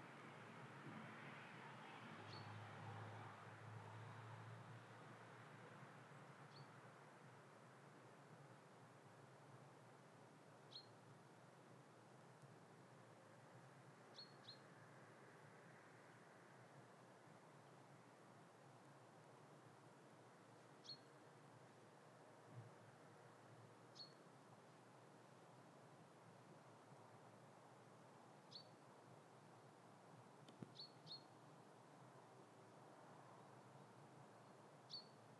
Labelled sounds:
Great Tit (Parus major)
- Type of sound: call